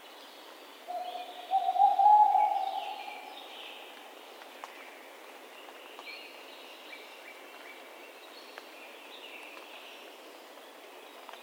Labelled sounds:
Tawny Owl (Strix aluco)
- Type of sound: song